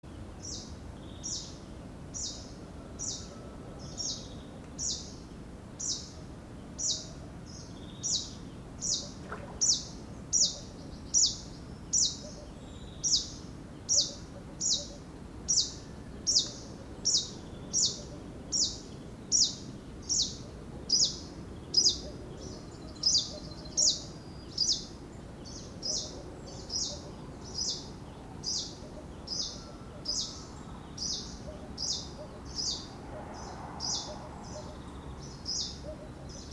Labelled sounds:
Greenish Warbler (Phylloscopus trochiloides)
- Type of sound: call
- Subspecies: viridanus
- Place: Sin'yaly, Cheboksarskiy Rayon, Chuvashia, Russian Federation
- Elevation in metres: 130
- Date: 2020-07-04 07:30